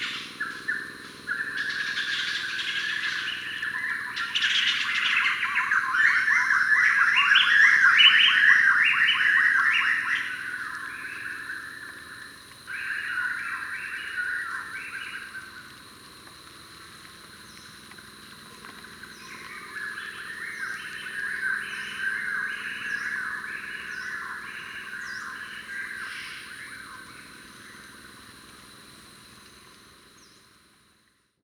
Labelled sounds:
Black-hooded Laughingthrush (Garrulax milleti)
- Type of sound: call